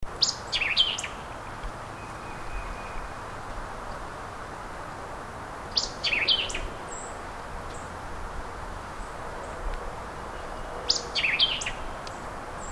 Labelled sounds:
White-eyed Vireo (Vireo griseus)
- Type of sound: song
- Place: A (near Lafayette), Lafayette Parish, Louisiana, United States
- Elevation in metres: 10
- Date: 2010-03-10 17:30
- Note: Newly arrived migrant male advertising territory